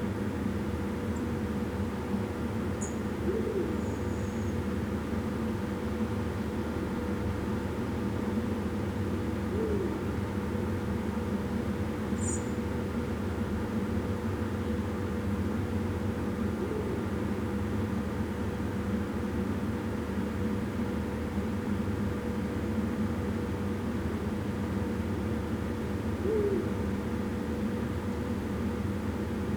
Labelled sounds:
Eurasian Eagle-Owl (Bubo bubo)
- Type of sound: song